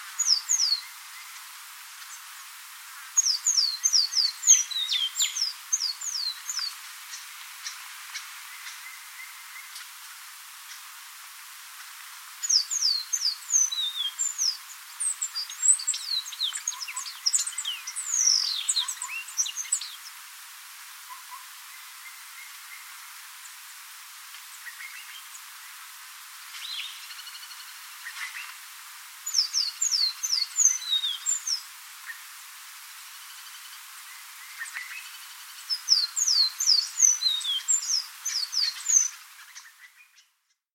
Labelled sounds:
Forest Canary (Crithagra scotops)
- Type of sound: song
- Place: Port Alfred, Eastern Cape, South Africa
- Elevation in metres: 0
- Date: 2016-07-07 09:58